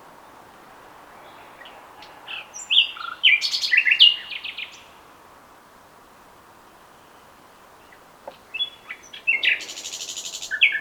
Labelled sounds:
Common Nightingale (Luscinia megarhynchos)
- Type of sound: song